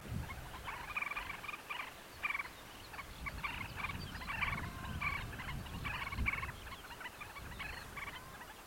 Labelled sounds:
Pallas's Sandgrouse (Syrrhaptes paradoxus)
- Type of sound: call, flight call
- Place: Baatsagaan, Bayankhongor, Mongolia
- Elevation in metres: 1300
- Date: 2017-05-26 09:00